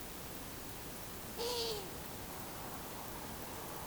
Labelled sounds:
Long-eared Owl (Asio otus)
- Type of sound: flight call, nocturnal flight call
- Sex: female
- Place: Chavenay, Yvelines, Île-de-France, France
- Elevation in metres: 80
- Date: 2020-05-05 02:00